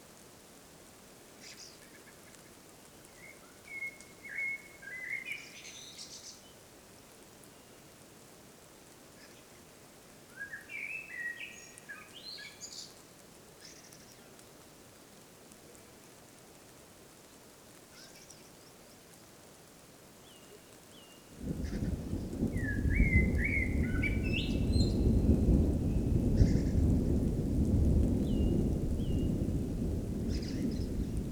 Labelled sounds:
Common Blackbird (Turdus merula)
- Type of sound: song